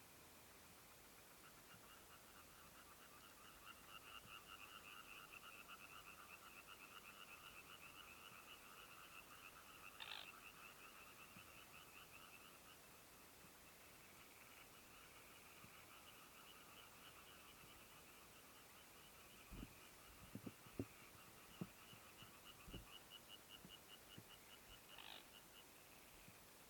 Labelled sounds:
Baillon's Crake (Zapornia pusilla)
- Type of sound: call